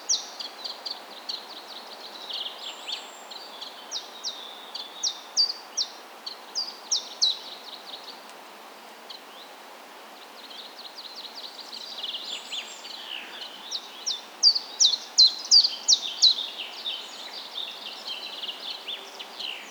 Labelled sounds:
Common Chiffchaff (Phylloscopus collybita)
- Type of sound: song